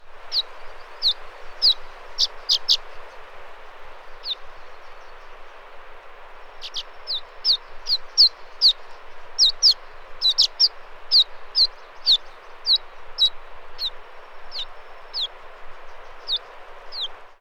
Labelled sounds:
Violet-green Swallow (Tachycineta thalassina)
- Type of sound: call
- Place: Tower Falls, Yellowstone NP, Wyoming, United States
- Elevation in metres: 1946
- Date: 2007-06-25 08:22
- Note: Calls while perched near a small nesting colony on an enormous cliff overlooking the chasm of the Yellowstone River far below. River noise filtered out